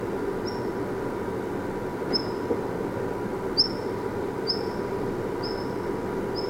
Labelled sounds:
Black Redstart (Phoenicurus ochruros)
- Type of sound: nocturnal flight call
- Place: Grabels, Hérault, Occitanie, France
- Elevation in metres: 100
- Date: 2021-03-14 02:00
- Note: Un combiné de deux enchainements entendu à une minute d'intervalle. Une idée, est ce qu'on est plutot sur un oiseau local ou sur de la migration?